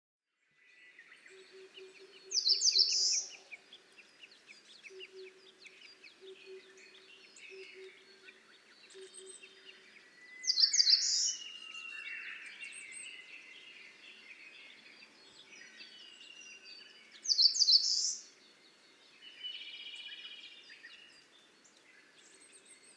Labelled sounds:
Eastern Crowned Warbler (Phylloscopus coronatus)
- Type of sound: song
- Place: Oketo Lake forest, Hokkaido, Japan
- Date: 2015-06-02 9:00